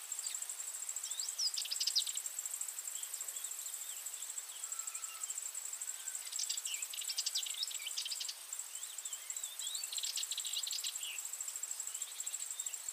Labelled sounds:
Sardinian Warbler (Curruca melanocephala)